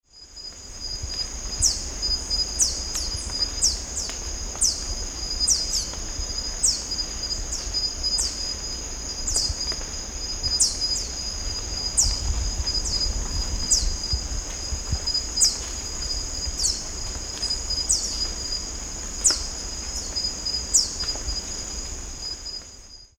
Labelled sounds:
Scarlet-and-white Tanager (Chrysothlypis salmoni)
- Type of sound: call
- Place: Esmeraldas: Charco Vicente, Río San Miguel, Cotacachi-Cayapas Ecological Reserve, Ecuador
- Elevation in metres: 300